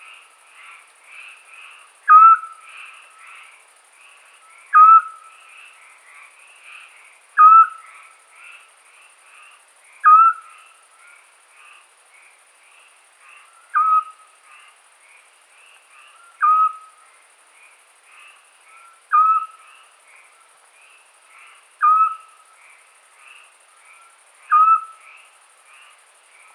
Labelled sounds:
Eurasian Scops Owl (Otus scops)
- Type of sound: song